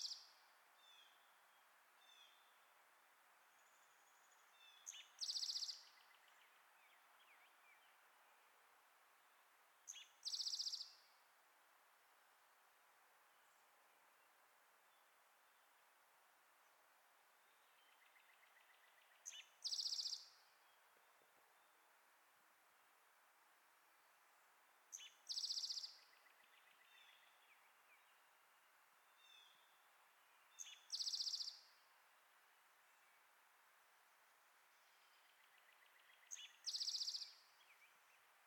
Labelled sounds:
Eastern Towhee (Pipilo erythrophthalmus)
- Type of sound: song